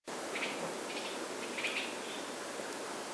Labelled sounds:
Eastern Bluebird (Sialia sialis)
- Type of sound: call
- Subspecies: fulva
- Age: juvenile
- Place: Mesa del Campanero, Sonora, Mexico
- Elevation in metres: 2100
- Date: 2015-08-14 10:30
- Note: High pass filter ran and amplified. In a small family group. Part of a longer cut which also includes XC283265 and XC283267 North edge of mesa, but on top, mixed pine and oak with somewhat open understory, though some patches of denser brush and shorter trees